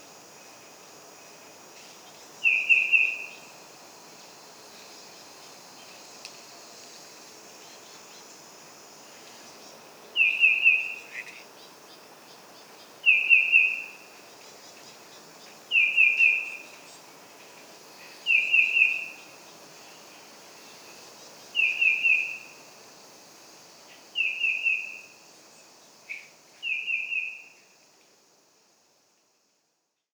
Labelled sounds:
Green Shrike-Vireo (Vireolanius pulchellus)
- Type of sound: song